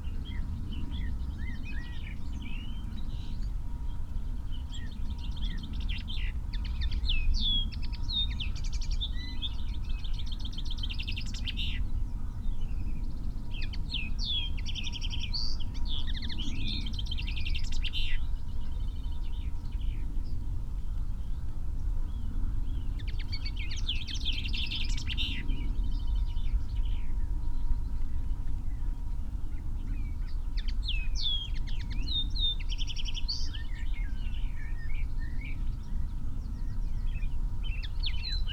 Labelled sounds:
Song Thrush (Turdus philomelos)
- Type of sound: song